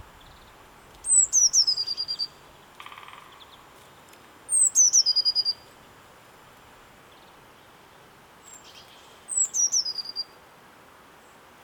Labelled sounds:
Eurasian Blue Tit (Cyanistes caeruleus)
- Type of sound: Song